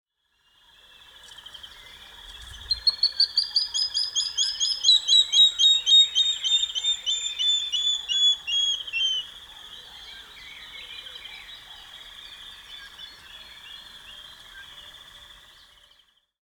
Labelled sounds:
Water Thick-knee (Burhinus vermiculatus)
- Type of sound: song
- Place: Kafue National Park, Zambia
- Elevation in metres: 1100
- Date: 2023-08-25 06:30